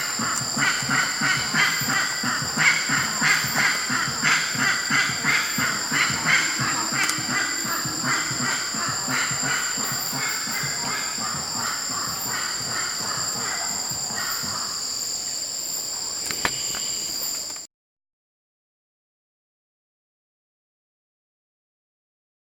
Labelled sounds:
Invisible Rail (Habroptila wallacii)